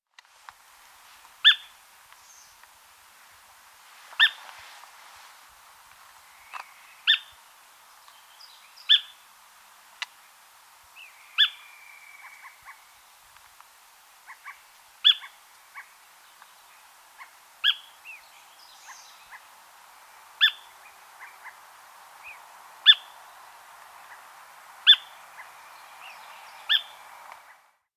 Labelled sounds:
Unicolored Tapaculo (Scytalopus unicolor)
- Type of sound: call
- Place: Cajamarca area, Cajamarca, Peru
- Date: 2008-01-11 08:00
- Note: ID certainty 100%. (Archiv. tape 528 side A track 130 seq. A)